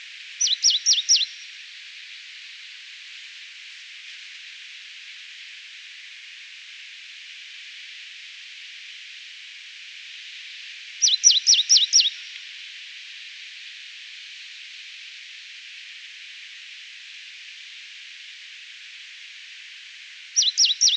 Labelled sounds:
Dusky Warbler (Phylloscopus fuscatus)
- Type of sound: song
- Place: Baikal Ringing Station, Tankhoy, Irkutsk, Russian Federation
- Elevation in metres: 440
- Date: 2018-06-10 06:09
- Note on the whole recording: Volume increase and high pass and low aggressive pass using Audacity